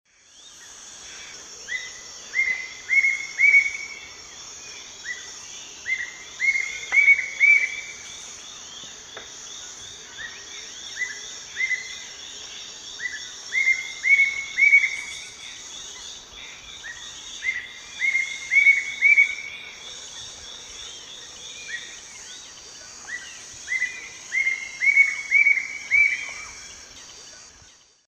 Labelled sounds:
Bright-rumped Attila (Attila spadiceus)
- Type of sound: song
- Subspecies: spadiceus
- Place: Sucumbíos: 'La Selva Jungle Lodge', n bank Río Napo, Ecuador
- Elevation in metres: 220